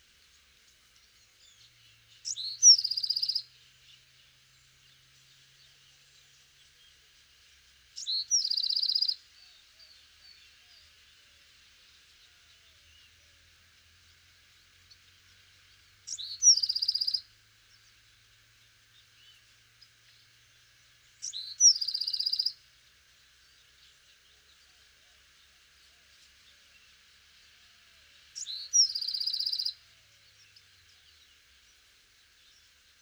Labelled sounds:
Bewick's Wren (Thryomanes bewickii)
- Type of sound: song